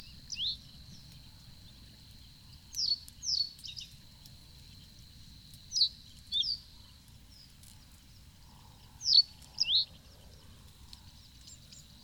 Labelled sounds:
Common Reed Bunting (Emberiza schoeniclus)
- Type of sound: song
- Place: Saint-Vigor-d'Ymonville, Normandie, France
- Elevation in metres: 0
- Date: 2019-05-01 11:00
- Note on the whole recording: Recorded with Tascam DR05 and parabole Wildtroncis. Mare MRB033